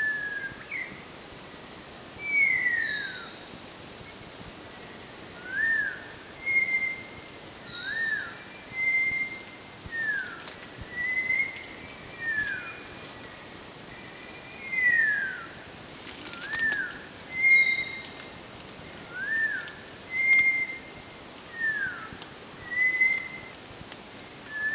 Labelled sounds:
Rufous-tailed Shama (Copsychus pyrropygus)
- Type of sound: song